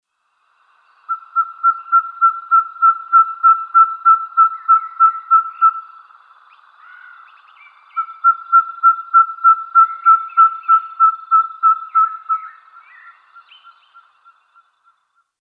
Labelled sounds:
Ferruginous Pygmy Owl (Glaucidium brasilianum)
- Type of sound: song
- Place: Yacutinga Lodge, Misiones, Argentina
- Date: 2005-08-13